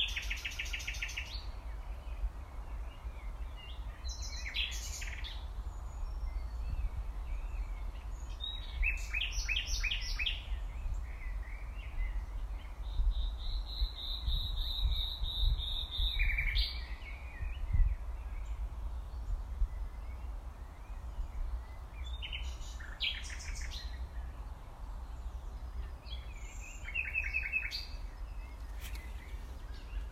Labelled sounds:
Common Nightingale (Luscinia megarhynchos)
- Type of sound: song